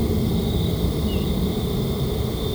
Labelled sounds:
Veery (Catharus fuscescens)
- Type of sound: nocturnal flight call
- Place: 3914 McKinley Street NW (Home 2022-Present), United States
- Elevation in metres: 100
- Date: 2023-09-25 22:22
- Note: Live listening. MacBook Pro running Audacity + Sennheiser MKE 600 mic